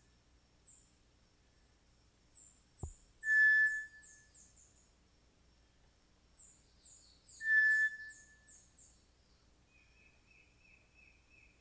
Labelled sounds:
Cinereous Tinamou (Crypturellus cinereus)
- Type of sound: song